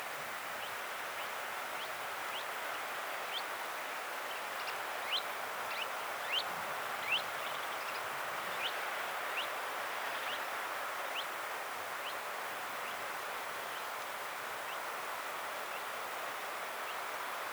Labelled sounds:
Kentish Plover (Charadrius alexandrinus)
- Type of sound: nocturnal flight call
- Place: Arrondissement d'Arles (near Arles), Bouches-du-Rhone, Provence-Alpes-Côte d'Azur, France
- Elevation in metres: 0
- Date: 2022-04-11 05:00